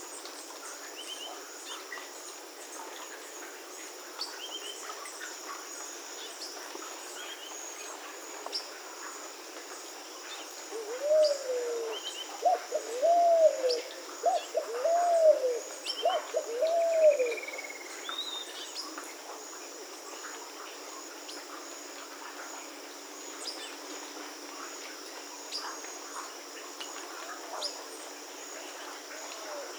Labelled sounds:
Pale-vented Pigeon (Patagioenas cayennensis)
- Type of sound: song